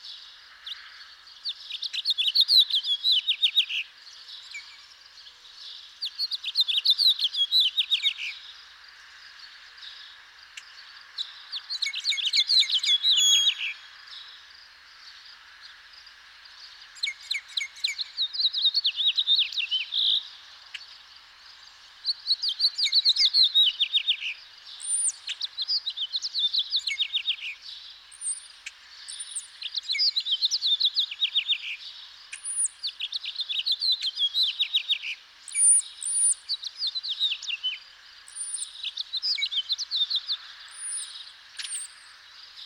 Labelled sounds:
House Finch (Haemorhous mexicanus)
- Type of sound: song